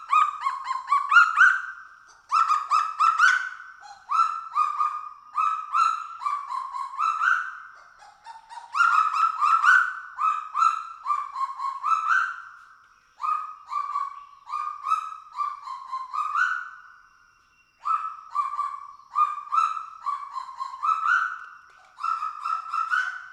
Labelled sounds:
Kagu (Rhynochetos jubatus)
- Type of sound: song